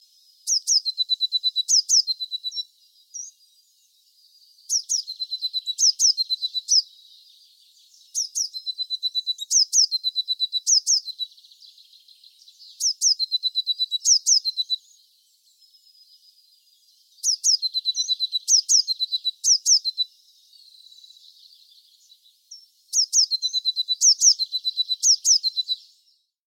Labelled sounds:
Eurasian Blue Tit (Cyanistes caeruleus)
- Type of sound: song
- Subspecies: caeruleus
- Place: Gampelen, Erlach District, Canton of Bern, Switzerland
- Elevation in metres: 460
- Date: 2015-04-20 06:00